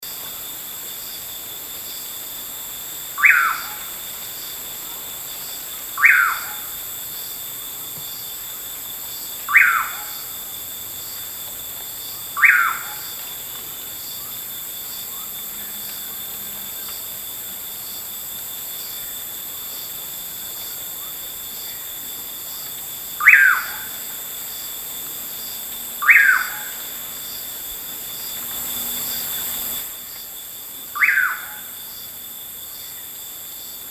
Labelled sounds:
Pauraque (Nyctidromus albicollis)
- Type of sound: song
- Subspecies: derbyanus
- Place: Guarayos, Departamento de Santa Cruz, Bolivia
- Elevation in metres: 260
- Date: 2017-08-30 19:00